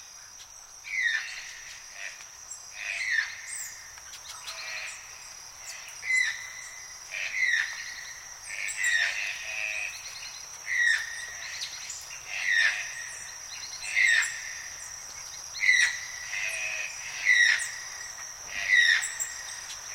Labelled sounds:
Channel-billed Toucan (Ramphastos vitellinus)
- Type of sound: song